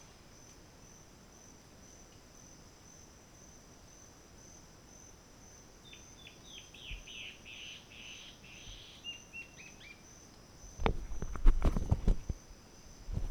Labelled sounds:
Peruvian Warbling Antbird (Hypocnemis peruviana)
- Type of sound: song